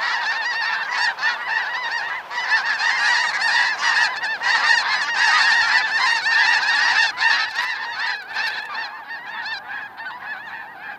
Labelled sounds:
Snow Goose (Anser caerulescens)
- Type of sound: flight call